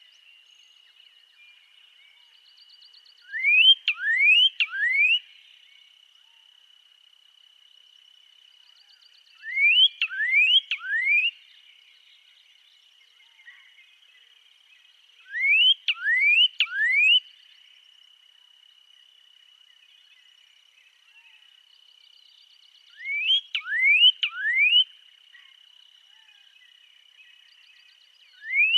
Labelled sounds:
Pyrrhuloxia (Cardinalis sinuatus)
- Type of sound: song